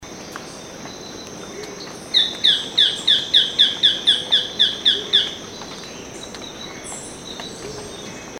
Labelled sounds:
Western Woodhaunter (Automolus virgatus)
- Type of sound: song
- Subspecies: assimilis
- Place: Pichincha: Reserva Mashpi Shungo, Ecuador
- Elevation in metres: 525
- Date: 2023-10-25 05:59
- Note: Edge of wet forest